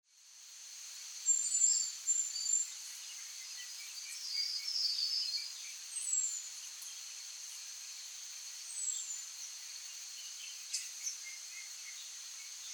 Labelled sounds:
Green Twinspot (Mandingoa nitidula)
- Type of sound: song
- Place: Buhoma, Bwindi Impenetrable Forest, Uganda
- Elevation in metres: 1500
- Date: 2015-03-02 08:02